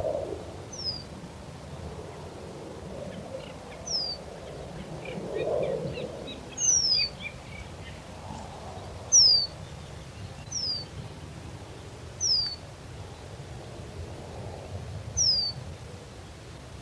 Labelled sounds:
Eurasian Penduline Tit (Remiz pendulinus)
- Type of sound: call